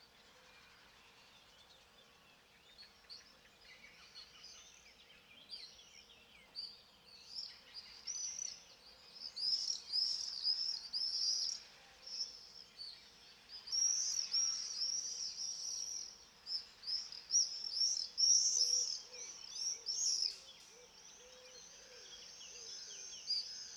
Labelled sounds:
Common Swift (Apus apus)
- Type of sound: flight call